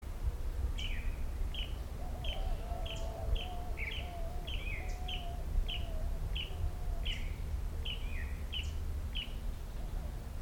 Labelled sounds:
Broad-billed Tody (Todus subulatus)
- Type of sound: song
- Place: Puerto Plata, Dominican Republic
- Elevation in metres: 60
- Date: 2015-01-22 09:00